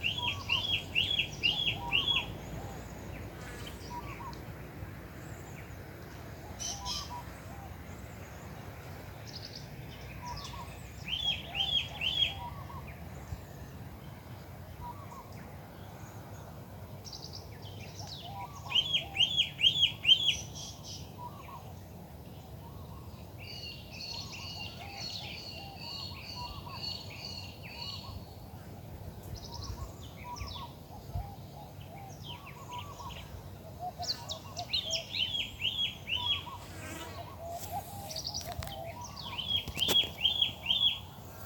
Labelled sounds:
Broad-billed Flycatcher (Myiagra ruficollis)
- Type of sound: song